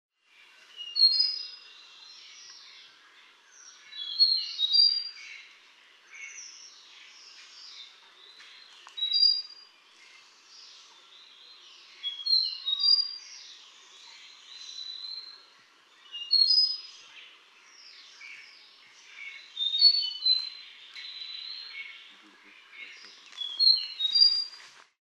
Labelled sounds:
Yellow-bellied Warbler (Abroscopus superciliaris)
- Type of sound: song
- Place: Eagle Nest, Sessni area and lower, Arrunachal Pradesh, India
- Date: 2018-04-02 06:30